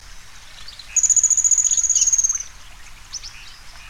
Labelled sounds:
Spotted Piculet (Picumnus pygmaeus)